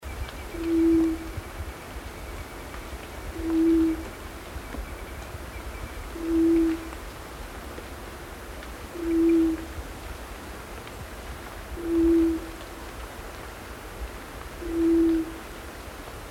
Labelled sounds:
White-throated Quail-Dove (Zentrygon frenata)
- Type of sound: song
- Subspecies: bourcieri
- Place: Zamora-Chinchipe: Ventanilla-Christopher Parson trail, Reserva Tapichalaca, Ecuador
- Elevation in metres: 265
- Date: 2006-03-16 08:50